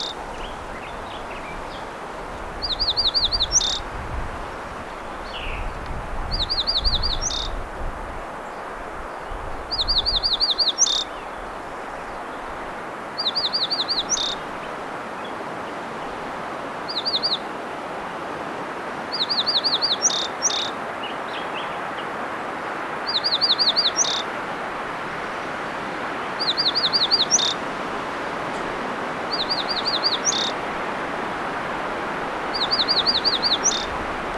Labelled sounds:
Yellow-eyed Junco (Junco phaeonotus)
- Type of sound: song
- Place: Pinery Canyon, Cochise County, Arizona, United States
- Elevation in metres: 2100
- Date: 2016-05-21 07:30